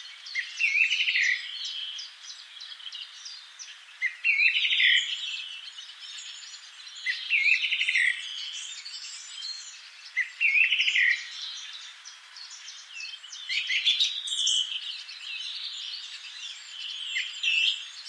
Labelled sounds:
Song Thrush (Turdus philomelos)
- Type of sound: song